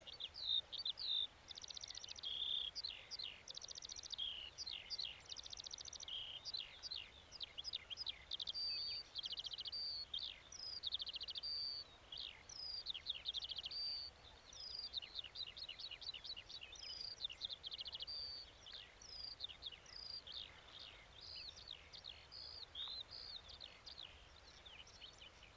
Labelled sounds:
Eurasian Skylark (Alauda arvensis)
- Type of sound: song
- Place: Poretskiy rayon, Chuvashia, Russian Federation
- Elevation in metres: 80
- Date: 2013-04-21 05:00